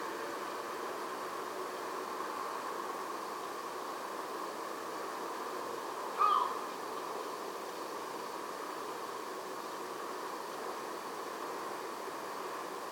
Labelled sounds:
Eurasian Bittern (Botaurus stellaris)
- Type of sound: nocturnal flight call
- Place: Maresme (near Premià de Mar), Barcelona, Catalunya, Spain
- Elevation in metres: 30
- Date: 2022-10-01 03:00